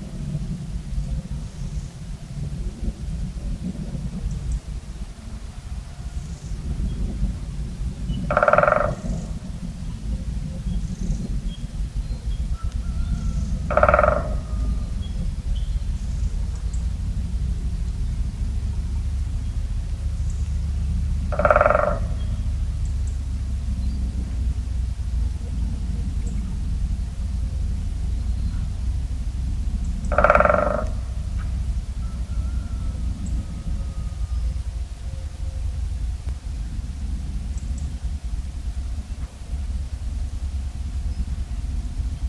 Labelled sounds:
Great Spotted Woodpecker (Dendrocopos major)